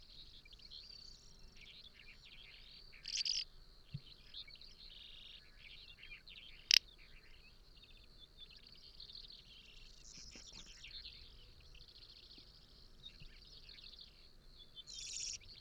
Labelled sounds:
Little Bustard (Tetrax tetrax)
- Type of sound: call